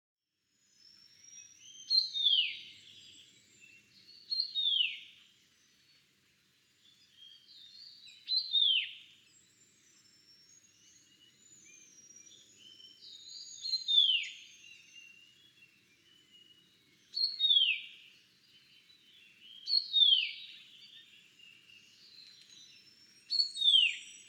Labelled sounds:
Buff-breasted Babbler (Pellorneum tickelli)
- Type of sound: song
- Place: Golfcourse area. Fraser's Hill (Bukit Fraser), Pahang, Malaysia
- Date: 2014-05-29 07:30